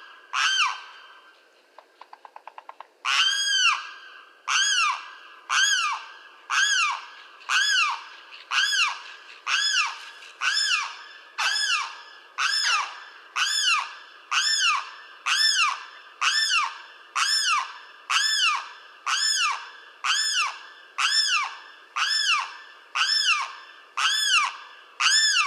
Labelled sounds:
Limpkin (Aramus guarauna)
- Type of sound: call